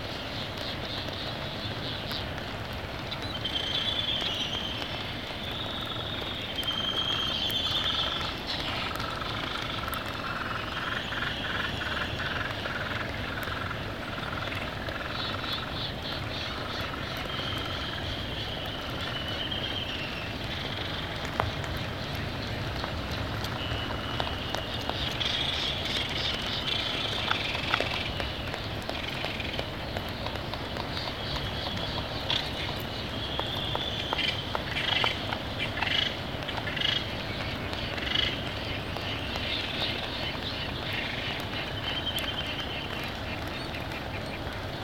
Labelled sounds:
Laysan Albatross (Phoebastria immutabilis)